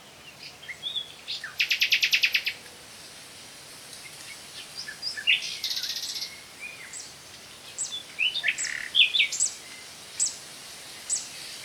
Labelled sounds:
Common Nightingale (Luscinia megarhynchos)
- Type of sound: song